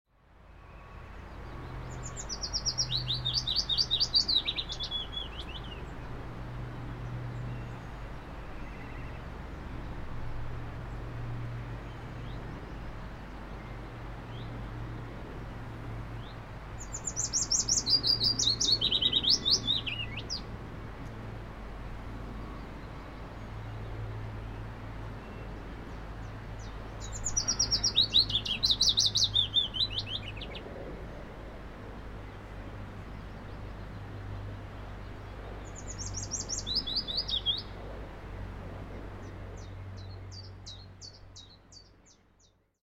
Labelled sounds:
Willow Warbler (Phylloscopus trochilus)
- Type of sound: song
- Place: Delta de la Dranse, Haute-Savoie, France
- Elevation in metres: 380
- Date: 2013-05-02